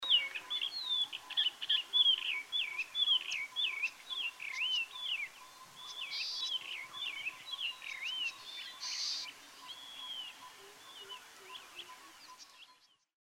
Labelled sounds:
Sooty Chat (Myrmecocichla nigra)
- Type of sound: song
- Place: Kalwelwa area, Mwinilunga, North-Western province, Zambia
- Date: 2019-09-21 06:00